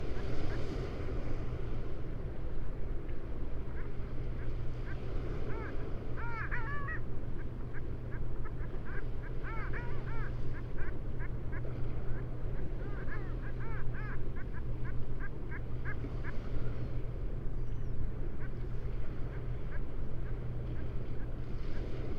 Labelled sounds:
Long-tailed Duck (Clangula hyemalis)
- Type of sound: call
- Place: Landsort, Sweden
- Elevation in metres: 0
- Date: 2012-05-05
- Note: Birds offshore about 175 metres, male and female